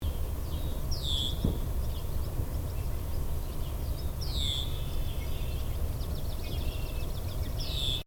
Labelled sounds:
Barn Swallow (Hirundo rustica)
- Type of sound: call
- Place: Wood Buffalo (near Fort McMurray), Division No. 16, Alberta, Canada
- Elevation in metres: 260
- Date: 2015-06-15 22:00
- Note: I am drawing a blank on this one. You hear it quite well between the first two Red-Winged Blackbird calls (between second 1-4). Only thing i can think of (that occurs here) may be Barn Swallow, but i don't think its as nasally as it should sound. Any help would be great